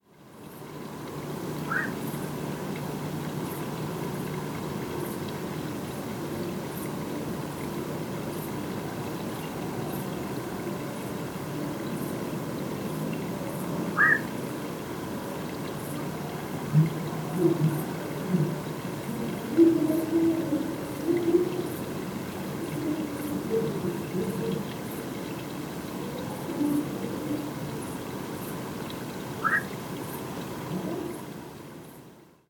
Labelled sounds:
Black-crowned Night Heron (Nycticorax nycticorax)
- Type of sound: flight call
- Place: Hägendorf, Olten, Solothurn, Switzerland
- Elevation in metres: 500
- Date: 2018-09-01 23:53